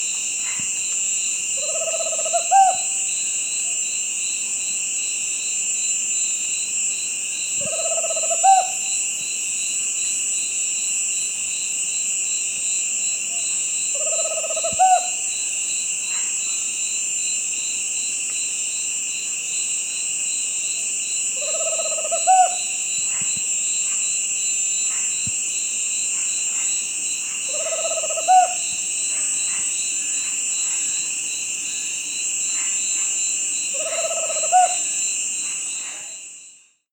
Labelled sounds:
Tropical Screech Owl (Megascops choliba)
- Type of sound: song
- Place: Mana Dulce, Cundinamarca, Colombia
- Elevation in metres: 380
- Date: 2020-06-01 19:00